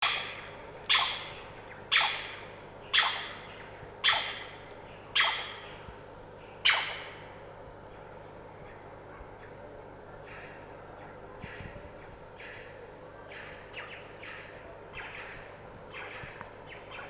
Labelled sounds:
Crested Coua (Coua cristata)
- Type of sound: call
- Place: Berenty Private Reserve, Madagascar
- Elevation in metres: 30
- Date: 2019-08-08 07:00